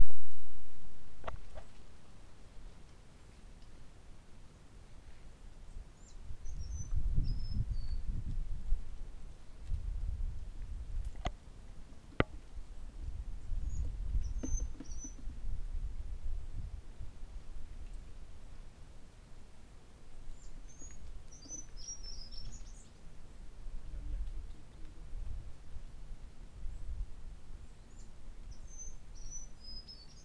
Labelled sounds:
Bluish Flowerpiercer (Diglossa caerulescens)
- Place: Bello, Antioquia, Colombia
- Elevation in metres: 3100
- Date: 2024-02-07 10:30